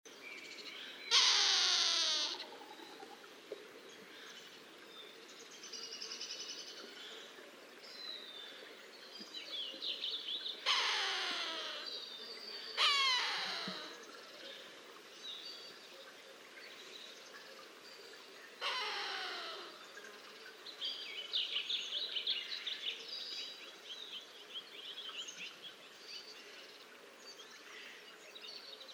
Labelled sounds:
Cooper's Hawk (Accipiter cooperii)
- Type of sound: call
- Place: Portal, Arizona, United States
- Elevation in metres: 1400
- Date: 2015-06-24 07:04